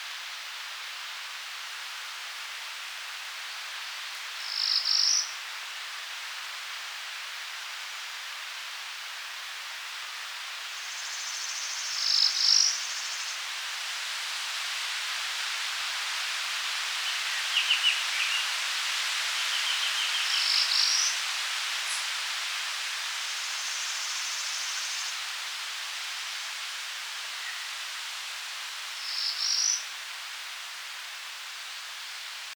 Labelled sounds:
Cerulean Warbler (Setophaga cerulea)
- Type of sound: song